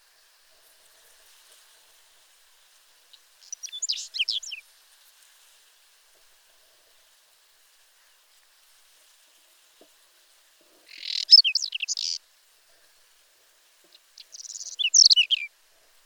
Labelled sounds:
Whinchat (Saxicola rubetra)
- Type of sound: song